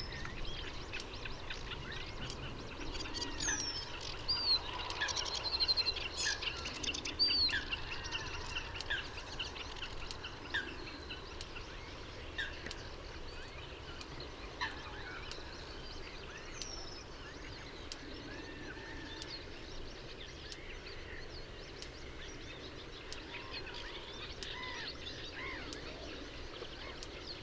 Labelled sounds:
Eurasian Penduline Tit (Remiz pendulinus)
- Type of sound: call